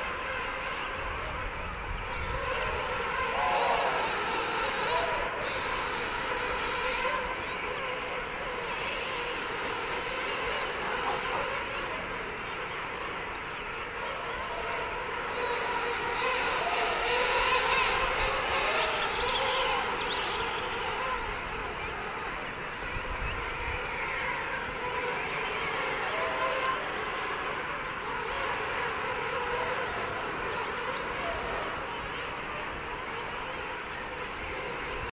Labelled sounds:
South Georgia Pipit (Anthus antarcticus)
- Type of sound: call